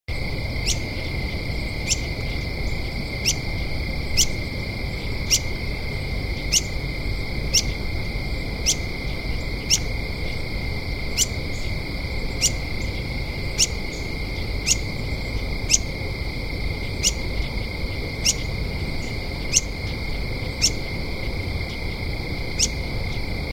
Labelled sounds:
Connecticut Warbler (Oporornis agilis)
- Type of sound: call
- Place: Pedricktown, NJ, United States
- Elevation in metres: 5
- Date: 2007-09-27